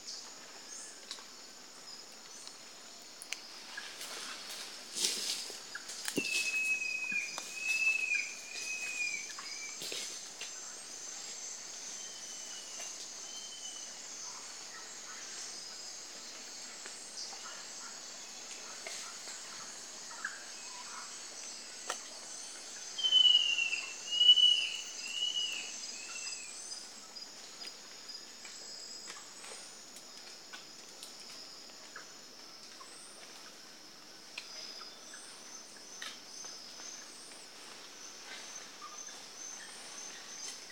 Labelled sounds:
Pale-faced Bare-eye (Phlegopsis borbae)
- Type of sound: song